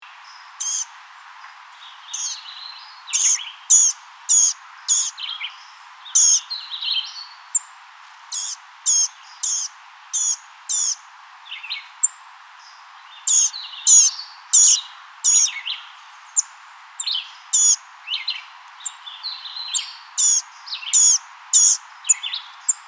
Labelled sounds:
Blue-grey Gnatcatcher (Polioptila caerulea)
- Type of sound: call
- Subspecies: caerulea
- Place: Buffalo Point, Buffalo National River, Searcy Co., Arkansas, United States
- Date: 2009-04-26 08:30